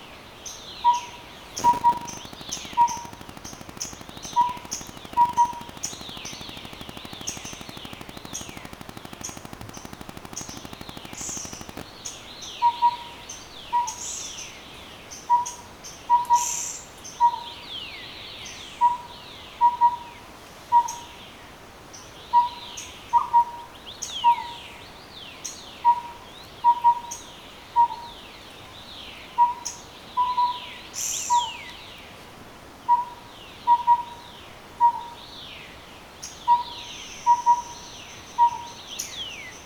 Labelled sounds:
Collared Owlet (Taenioptynx brodiei)
- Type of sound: song